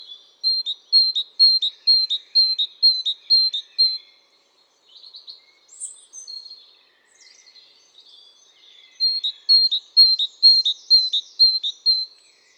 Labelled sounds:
Great Tit (Parus major)
- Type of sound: song
- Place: Ville-d'Avray, Hauts-de-Seine, Île-de-France, France
- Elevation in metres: 130
- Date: 2020-04-04 07:00